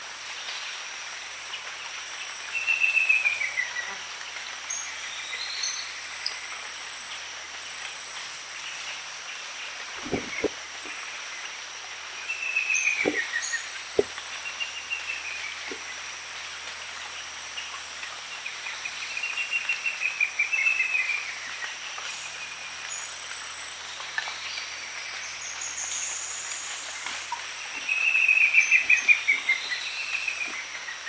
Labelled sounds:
Todd's Antwren (Herpsilochmus stictocephalus)
- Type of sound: song
- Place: Roura, Crique Saint-Georges, French Guiana
- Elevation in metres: 10
- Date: 2018-06-03 09:30